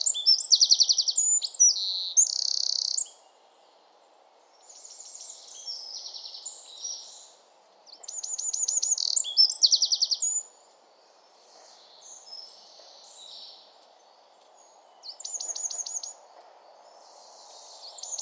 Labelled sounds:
Eurasian Wren (Troglodytes troglodytes)
- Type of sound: song